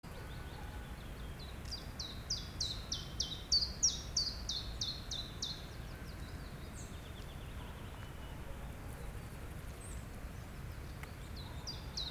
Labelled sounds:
Common Chiffchaff (Phylloscopus collybita)
- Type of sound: song
- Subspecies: abietinus
- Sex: male
- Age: adult
- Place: Krasnoarmeysky District, Chuvashia, Russian Federation
- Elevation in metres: 160
- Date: 2020-05-06 09:00